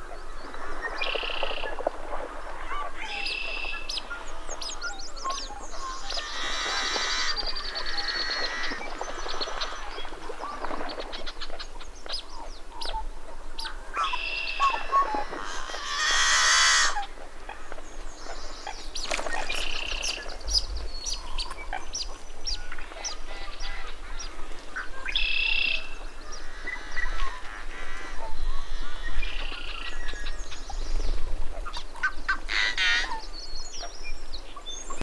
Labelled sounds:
Yellow-headed Blackbird (Xanthocephalus xanthocephalus)